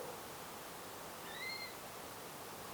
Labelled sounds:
Little Grebe (Tachybaptus ruficollis)
- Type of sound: flight call, nocturnal flight call
- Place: Vescovato, Haute-Corse, Corse, France
- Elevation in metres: 50
- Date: 2020-04-07 23:30
- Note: automatic recorder, only one call